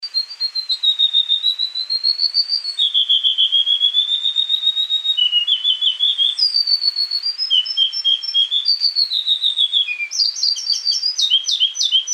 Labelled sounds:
White-browed Shortwing (Brachypteryx montana)
- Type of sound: song
- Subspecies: mindanensis
- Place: New Bataan, Compostela Valley, Davao Region, Philippines
- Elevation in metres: 1300
- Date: 2020-02-12 07:24